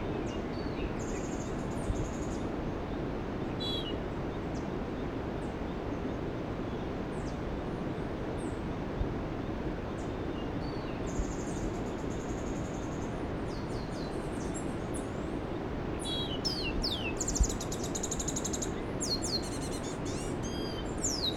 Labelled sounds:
Black-and-white Seedeater (Sporophila luctuosa)
- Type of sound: duet
- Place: Villamaría, Caldas, Colombia
- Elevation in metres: 1900
- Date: 2020-12-04 11:30